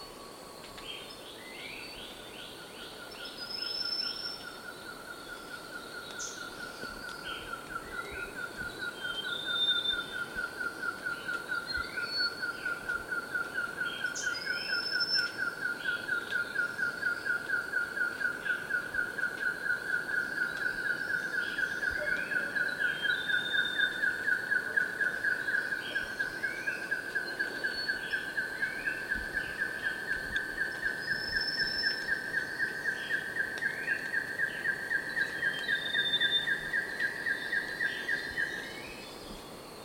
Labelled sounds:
Chestnut-bellied Partridge (Arborophila javanica)
- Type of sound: call
- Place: Gede Pangrango National Park, West Java Province, Java, Indonesia
- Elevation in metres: 1700
- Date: 2015-03-01 06:30